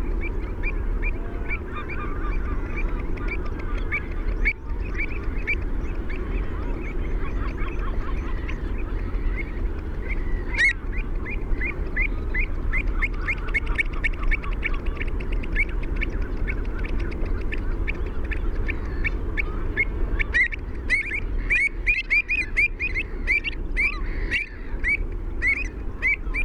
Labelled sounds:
Pied Avocet (Recurvirostra avosetta)
- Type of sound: call